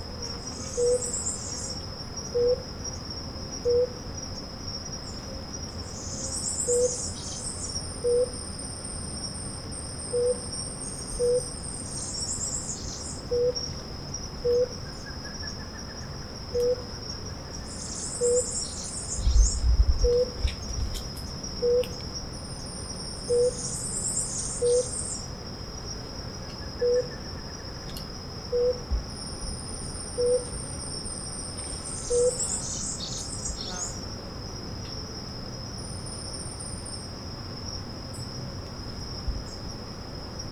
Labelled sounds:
Blue Ground Dove (Claravis pretiosa)